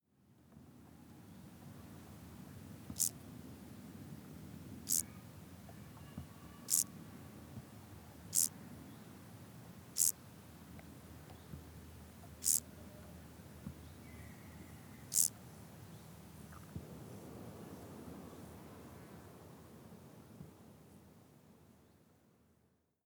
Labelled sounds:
Field Grasshopper (Chorthippus brunneus)
- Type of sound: calling song, song
- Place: Naturpark Stromberg-Heuchelberg, Baden-Württemberg, Germany
- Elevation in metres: 360
- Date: 2019-09-15 18:21
- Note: Naturschutzgebiet "Schützinger Spiegel". High-pass filter 75 Hz 48 dB, 400 Hz 6 dB. Volume + 10 db